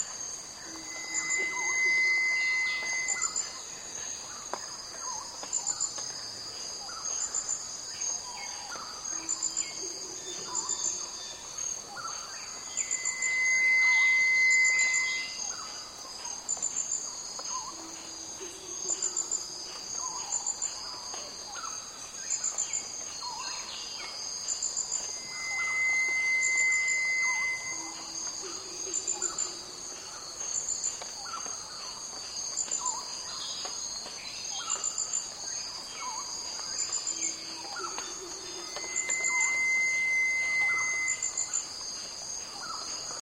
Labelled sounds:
Glossy-mantled Manucode (Manucodia ater)
- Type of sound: call